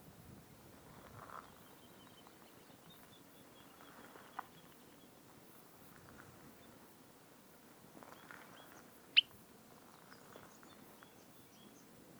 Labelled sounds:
Two-banded Plover (Charadrius falklandicus)
- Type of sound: call